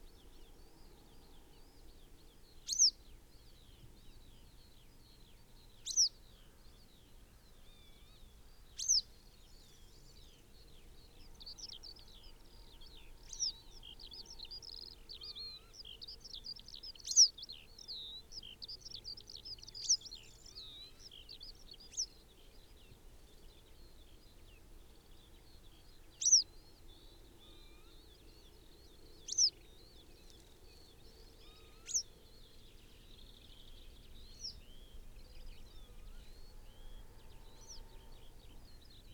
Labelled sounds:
Western Yellow Wagtail (Motacilla flava)
- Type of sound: flight call
- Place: Ryedale District (near Helperthorpe), North Yorkshire, England, United Kingdom
- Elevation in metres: 80
- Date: 2014-06-23 05:42